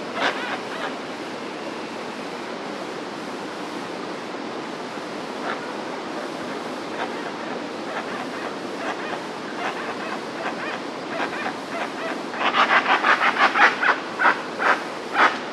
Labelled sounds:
Dusky-legged Guan (Penelope obscura)